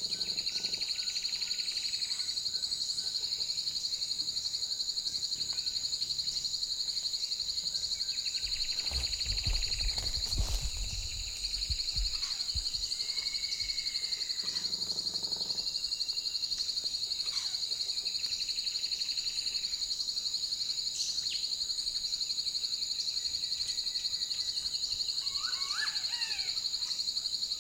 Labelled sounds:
Scaly-breasted Woodpecker (Celeus grammicus)
- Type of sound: song